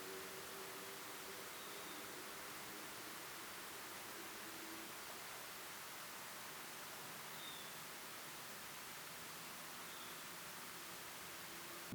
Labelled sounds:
Dunlin (Calidris alpina)
- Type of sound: flight call, nocturnal flight call
- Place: Tarnos, Landes, Nouvelle-Aquitaine, France
- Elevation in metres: 40
- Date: 2018-10-19 04:30
- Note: Permanent night recording. Filter : amplification and hight pass filter : 1000 kHz